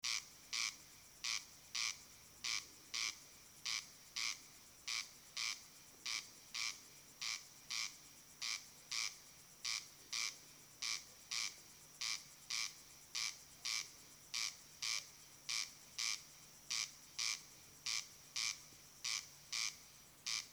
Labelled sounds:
Corn Crake (Crex crex)
- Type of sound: call
- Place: Neretas pagasts, Nereta Municipality, Latvia
- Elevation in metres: 100
- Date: 2016-06-28 00:25